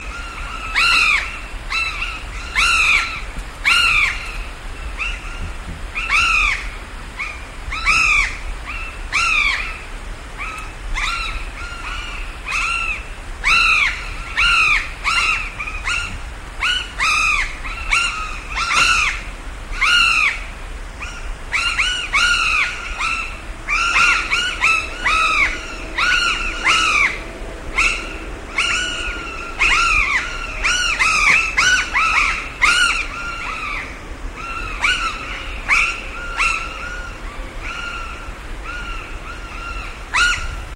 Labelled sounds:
Grey Crow (Corvus tristis)
- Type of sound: call
- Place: Mile 38, Freeport, Mimika, Papua, Indonesia
- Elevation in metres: 130
- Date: 1997-01-20 09:15